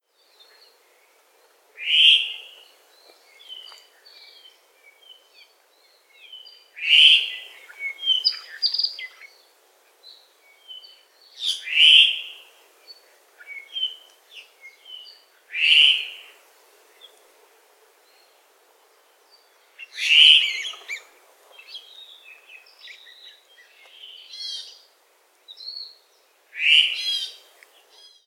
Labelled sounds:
Omao (Myadestes obscurus)
- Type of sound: Call
- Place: Pu'u O'o trail, E slope Mauna Kea, Hawai'i (Big Is), HA, United States
- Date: 2011-11-14 17:29